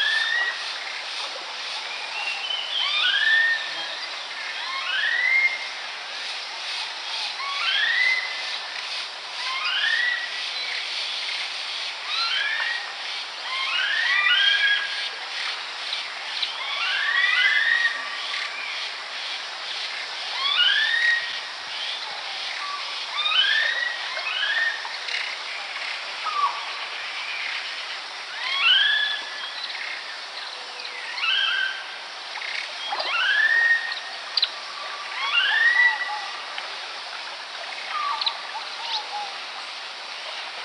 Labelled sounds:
Black-faced Cotinga (Conioptilon mcilhennyi)